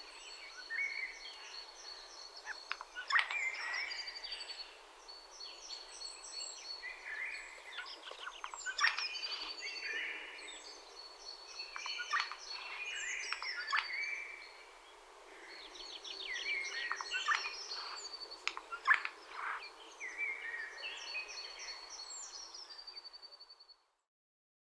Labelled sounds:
Eurasian Jay (Garrulus glandarius)
- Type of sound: call